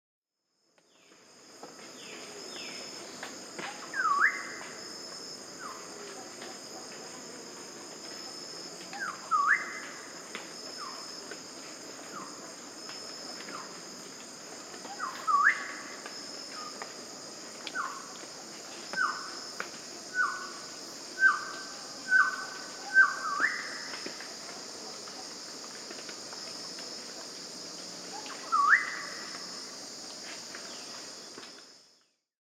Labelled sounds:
Dusky-brown Oriole (Oriolus phaeochromus)
- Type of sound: song
- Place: Weda, Central Halmahera, North Maluku, Indonesia
- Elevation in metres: 80
- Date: 2019-09-01 08:00